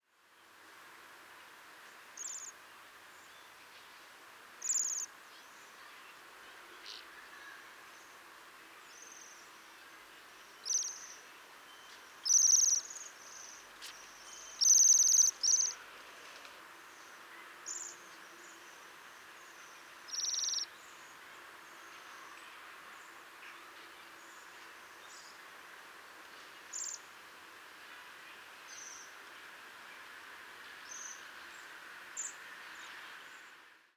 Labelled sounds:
Bohemian Waxwing (Bombycilla garrulus)
- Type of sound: call
- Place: Tartu, Tartu City, Tartu maakond, Estonia
- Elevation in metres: 70
- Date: 2022-10-20 09:30